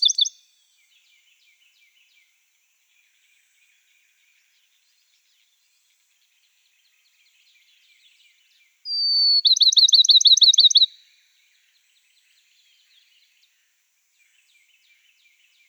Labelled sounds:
Bachman's Sparrow (Peucaea aestivalis)
- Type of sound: song